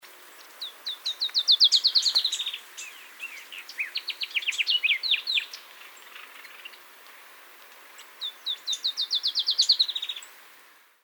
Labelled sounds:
Black-crested Warbler (Myiothlypis nigrocristata)
- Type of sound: song
- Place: Montaña del Oso, Chía, Cundinamarca, Colombia
- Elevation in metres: 3156
- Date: 2012-04-11 11:20
- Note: Montane scrub